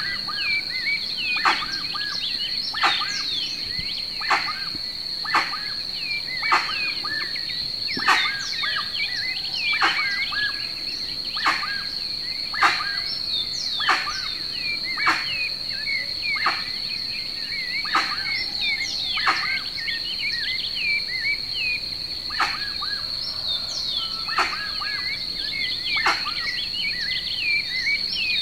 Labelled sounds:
Yungas Guan (Penelope bridgesi)
- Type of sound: call